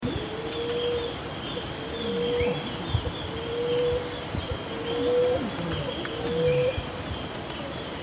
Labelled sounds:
Pacific Emerald Dove (Chalcophaps longirostris)
- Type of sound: song
- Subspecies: timorensis
- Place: Leti Moa Lakor, Maluku Barat Daya, Maluku, Indonesia
- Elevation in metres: 90
- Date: 2013-10-23 18:08
- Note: Although split from Emerald Dove, the voice sounds almost identical. This is part of a much longer (but variable length) series